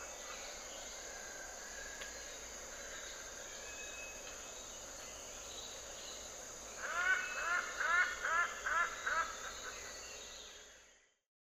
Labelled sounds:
Black-and-white-casqued Hornbill (Bycanistes subcylindricus)
- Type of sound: call